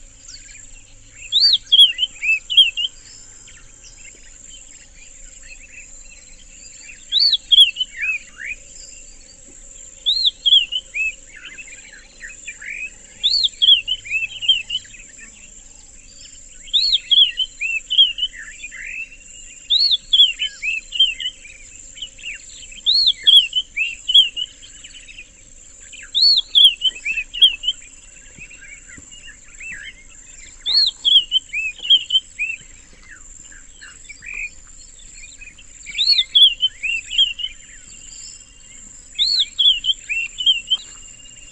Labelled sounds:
Brown-backed Scrub Robin (Cercotrichas hartlaubi)
- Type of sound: song
- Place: Rwakobo, Nyabushozi, Kiruhura, Western Region, Uganda
- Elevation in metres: 1300
- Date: 2020-03-01 10:00
- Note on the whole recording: Bird seen and heard together with Paul Tamwenya